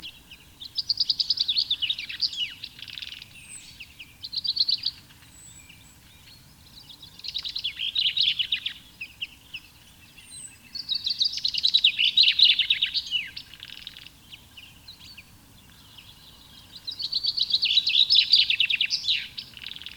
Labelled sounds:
Common Chaffinch (Fringilla coelebs)
- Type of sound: song
- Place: Sare, Pyrénées-Atlantiques, Nouvelle-Aquitaine, France
- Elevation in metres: 360
- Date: 2017-02-21 10:40